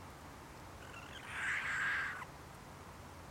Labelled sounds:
Western Barn Owl (Tyto alba)
- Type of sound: song
- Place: Carolles, Manche, Normandie, France
- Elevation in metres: 60
- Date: 2022-05-11 02:00